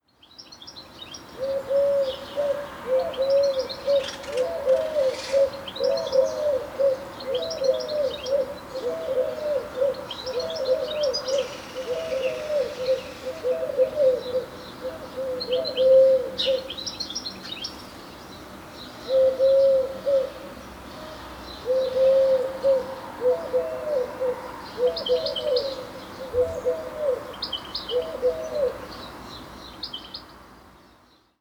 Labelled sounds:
Eurasian Collared Dove (Streptopelia decaocto)
- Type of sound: song
- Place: Santa Maria, Mato Santo Espírito(near Tavira), Tavira, Faro, Portugal
- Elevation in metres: 30
- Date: 2020-04-09 07:51